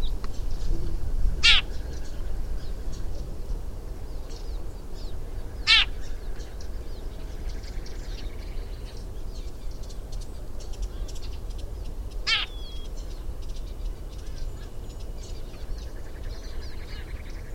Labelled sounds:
Black-vented Oriole (Icterus wagleri)
- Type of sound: song